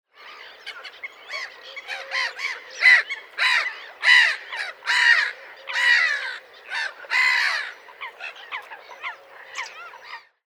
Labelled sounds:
Black-headed Gull (Chroicocephalus ridibundus)
- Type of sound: flight call
- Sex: female, male
- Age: adult
- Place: Gmina Urszulin, Powiat włodawski, lubelskie, Poland
- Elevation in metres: 170
- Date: 2020-05-02 18:40